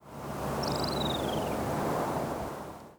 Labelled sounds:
Streaked Scrub Warbler (Scotocerca inquieta)
- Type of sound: call
- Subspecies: saharae
- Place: Majel Belabbes, Kasserine, Tunisia
- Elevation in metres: 700
- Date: 2016-02-21 13:10